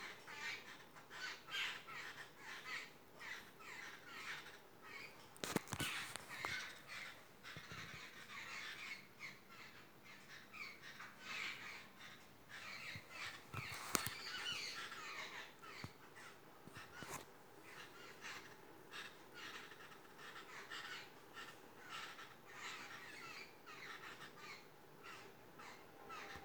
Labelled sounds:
Jungle Babbler (Argya striata)
- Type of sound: begging call